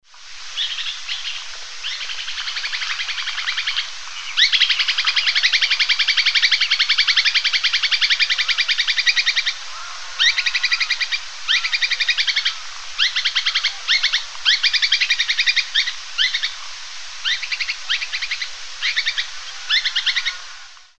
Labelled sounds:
Crested Hornero (Furnarius cristatus)
- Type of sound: song
- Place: San Jose de Las Salinas, Tulumba, Cordoba, Argentina
- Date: 2007-03-06